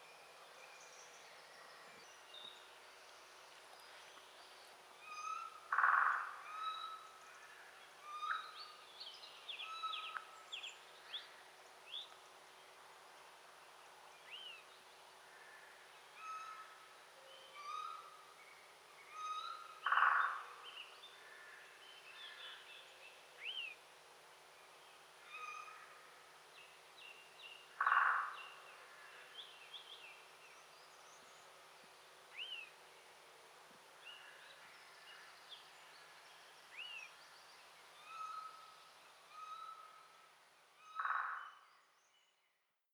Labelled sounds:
Eurasian Jay (Garrulus glandarius)
- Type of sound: song